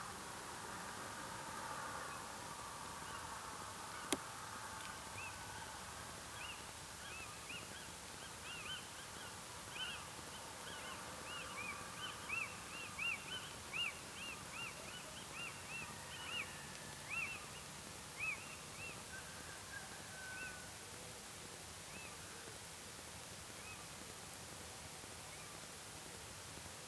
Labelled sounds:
Little Owl (Athene noctua)